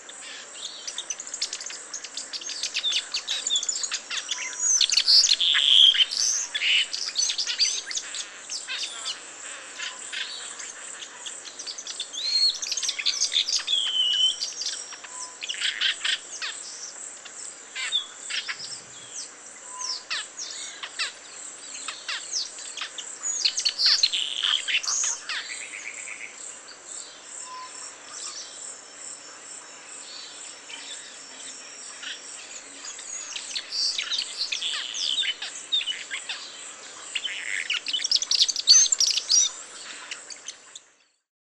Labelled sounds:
Thick-billed Weaver (Amblyospiza albifrons)
- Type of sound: song